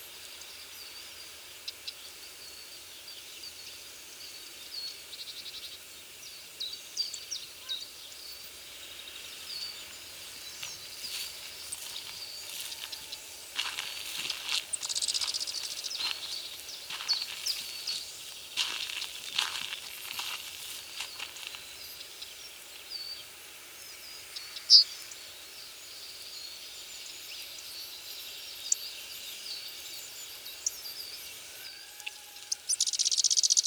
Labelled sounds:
Cirl Bunting (Emberiza cirlus)